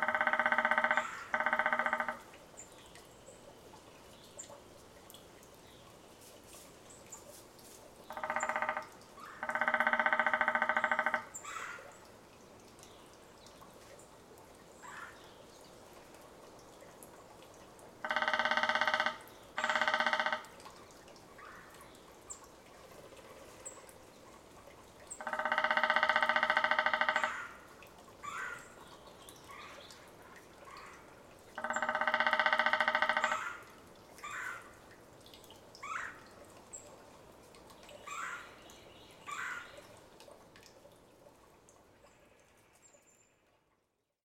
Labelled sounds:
Red-bellied Woodpecker (Melanerpes carolinus)